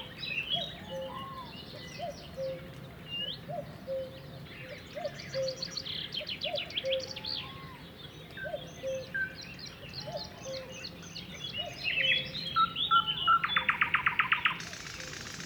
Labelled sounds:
Thrush Nightingale (Luscinia luscinia)
- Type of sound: song